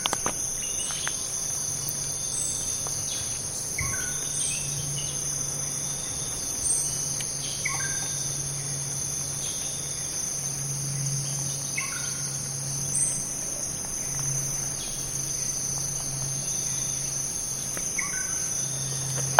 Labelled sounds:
Greater Racket-tailed Drongo (Dicrurus paradiseus)
- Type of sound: call
- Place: Alas Purwo National Park, Indonesia
- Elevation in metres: 5
- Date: 2016-09-04 08:30